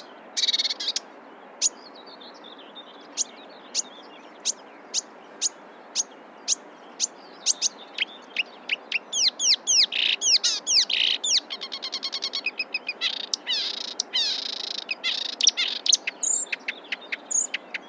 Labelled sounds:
Marsh Warbler (Acrocephalus palustris)
- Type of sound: song